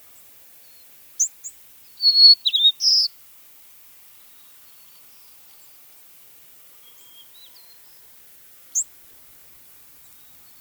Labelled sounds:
White-crowned Sparrow (Zonotrichia leucophrys)